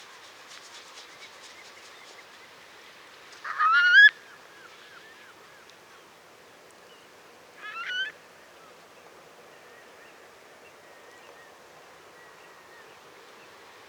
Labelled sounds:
Eurasian Curlew (Numenius arquata)
- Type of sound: call, flight call
- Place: Île-de-Sein, Finistère, Bretagne, France
- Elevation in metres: 0
- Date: 2020-08-31 07:00